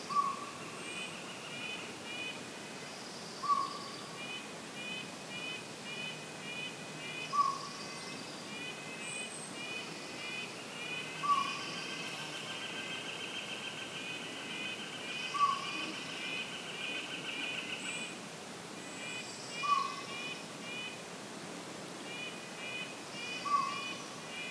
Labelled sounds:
Northern Pygmy Owl (Glaucidium californicum)
- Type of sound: call